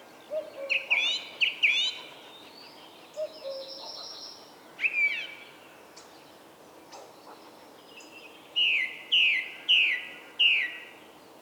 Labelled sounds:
Song Thrush (Turdus philomelos)
- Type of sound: song